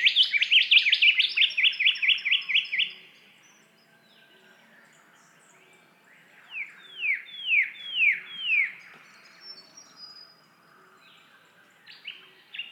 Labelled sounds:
Rufous Whistler (Pachycephala rufiventris)
- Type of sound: song